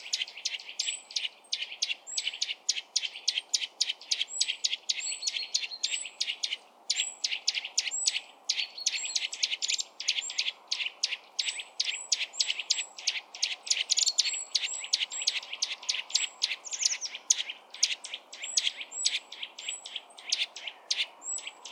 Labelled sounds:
Eurasian Nuthatch (Sitta europaea)
- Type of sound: call
- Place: Baggböle, Umeå, Västerbottens län, Sweden
- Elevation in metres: 10
- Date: 2017-10-28 11:00